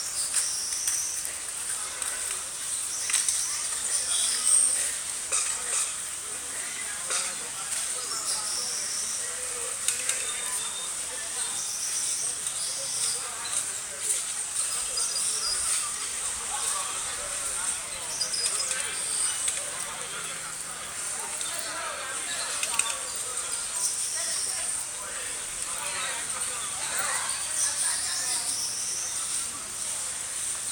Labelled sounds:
Village Weaver (Ploceus cucullatus)
- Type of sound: call
- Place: Porto-Novo, Porto Novo, Ouémé Department, Benin
- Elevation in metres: 10
- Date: 2024-01-17 12:37